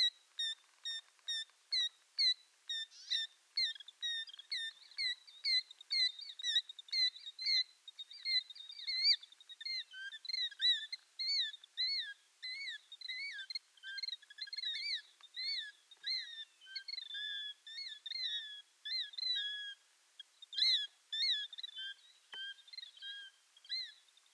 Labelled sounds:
Killdeer (Charadrius vociferus)
- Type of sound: call